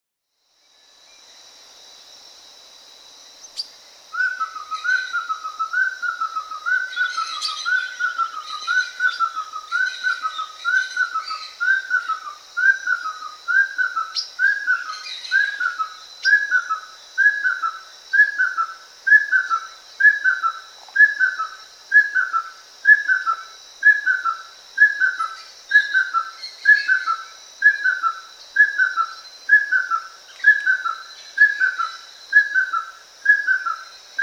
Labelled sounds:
Chestnut-headed Crake (Rufirallus castaneiceps)
- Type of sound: duet
- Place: Allpahuayo - Mishana Reserve, Loreto, Peru
- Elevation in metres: 120
- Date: 2010-07-19 17:00